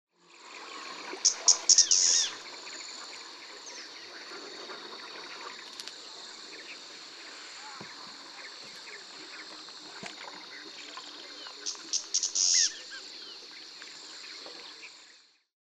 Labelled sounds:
Chirping Cisticola (Cisticola pipiens)
- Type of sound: song
- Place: Lake Mweru around Chabilikila, Luapula province, Zambia
- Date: 2016-09-18 06:30